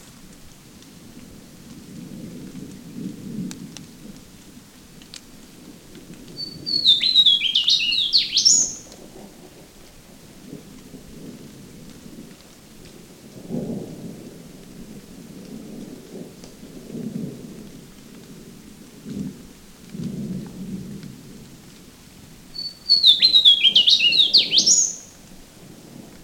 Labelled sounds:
Javan Tesia (Tesia superciliaris)
- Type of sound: song
- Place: Kecamatan Ciater, Kabupaten Subang, Jawa Barat, Indonesia
- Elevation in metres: 1700
- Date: 1997-11-27 15:00
- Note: 2 birds in undergrowth, in gloomy, densely vegetated gully below the road to the big crater. Distant Thunderstorm